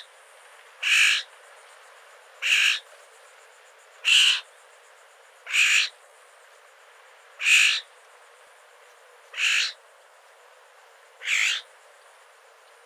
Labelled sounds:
Florida Scrub Jay (Aphelocoma coerulescens)
- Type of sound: call